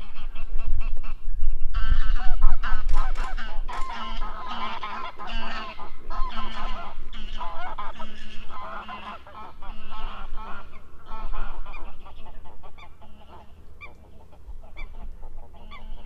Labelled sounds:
Greylag Goose (Anser anser)